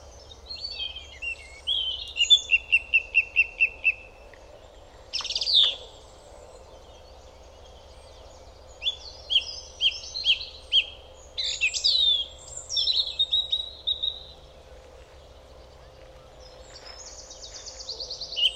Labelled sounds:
Song Thrush (Turdus philomelos)
- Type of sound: song